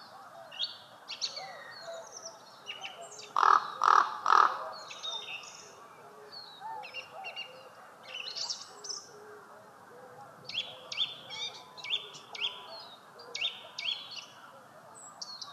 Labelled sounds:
Northern Raven (Corvus corax)
- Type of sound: call